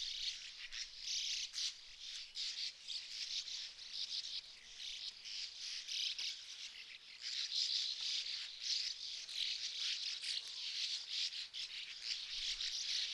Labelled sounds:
Sand Martin (Riparia riparia)
- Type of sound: call